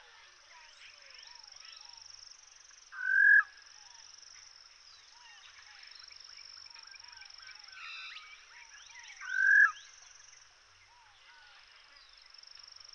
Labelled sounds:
Lesser Ground Cuckoo (Morococcyx erythropygus)
- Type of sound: song
- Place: Benito Juarez Park (near San Pedro Huamelula), San Pedro Huamelula, Oaxaca, Mexico
- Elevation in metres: 80
- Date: 2013-07-31 14:00